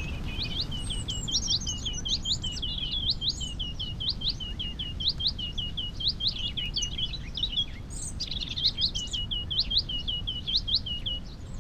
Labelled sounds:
Great Tit (Parus major)
- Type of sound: call